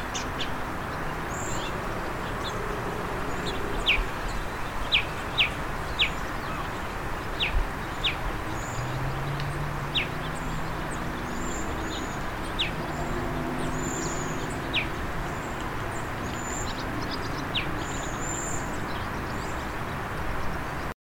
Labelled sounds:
Purple Martin (Progne subis)